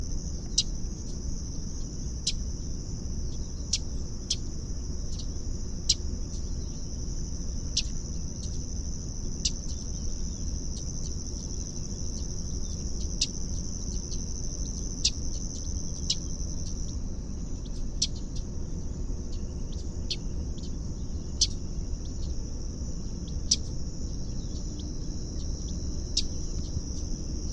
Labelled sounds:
Common Yellowthroat (Geothlypis trichas)
- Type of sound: call
- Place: Minatitlan, refineria de SAnta Alejandrina, Veracruz, Mexico
- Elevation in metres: 40
- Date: 2015-12-02 06:30